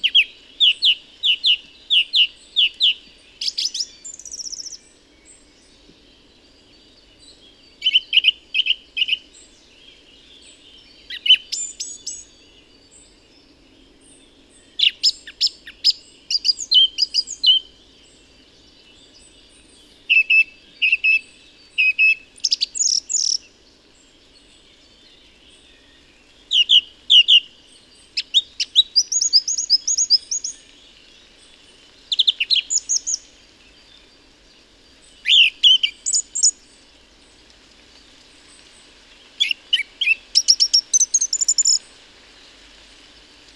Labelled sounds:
Song Thrush (Turdus philomelos)
- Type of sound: song